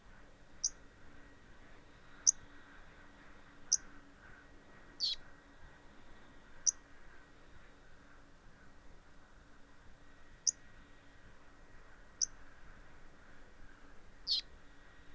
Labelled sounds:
Corn Bunting (Emberiza calandra)
- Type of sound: call